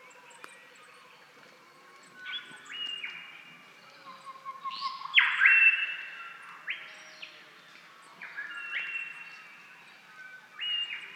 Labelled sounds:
Grey Shrikethrush (Colluricincla harmonica)
- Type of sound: song